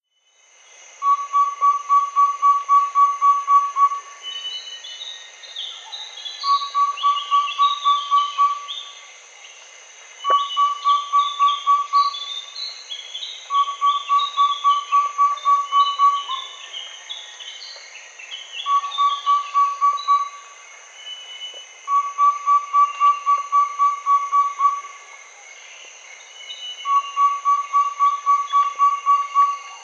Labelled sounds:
White-spotted Flufftail (Sarothrura pulchra)
- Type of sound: song
- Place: Ankasa NP Ghana, Ghana
- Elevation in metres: 40
- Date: 2016-03-23 06:30
- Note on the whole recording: Wet edge of tall forest, along small creek